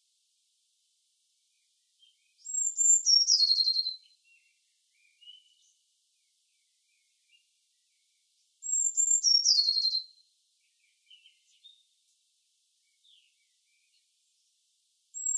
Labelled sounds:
Eurasian Blue Tit (Cyanistes caeruleus)
- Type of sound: song